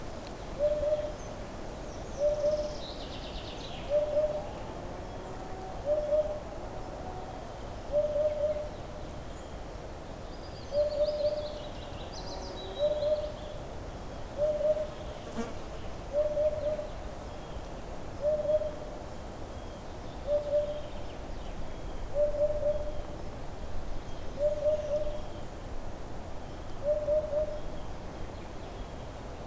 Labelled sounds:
Eurasian Hoopoe (Upupa epops)
- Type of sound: song
- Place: Záhorie vojenský obvod, Slovakia
- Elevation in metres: 200
- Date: 2011-06-20 13:45